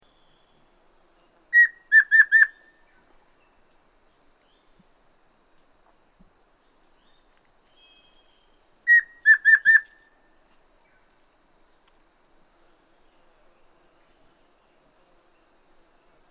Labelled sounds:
Bay Antpitta (Grallaria capitalis)
- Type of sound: song
- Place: Bosque Shollet, Villa Rica-Oxapampa Road, Pasco, Peru
- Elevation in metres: 2200
- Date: 2011-10-02 07:00